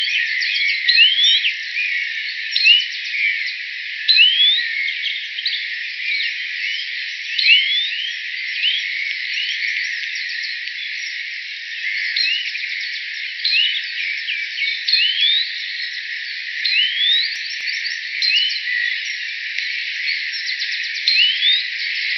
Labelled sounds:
European Greenfinch (Chloris chloris)
- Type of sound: call
- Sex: male
- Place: Middleton Lakes RSPB, Staffordshire, England, United Kingdom
- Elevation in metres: 60
- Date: 2022-03-12 07:30